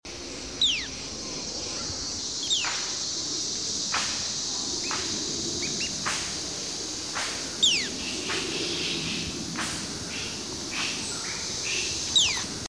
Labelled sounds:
Dot-winged Antwren (Microrhopias quixensis)
- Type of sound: call
- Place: Semaphore Hill Road, Panama
- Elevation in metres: 100
- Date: 2002-08-02
- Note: Score for a single downslurred cheeew call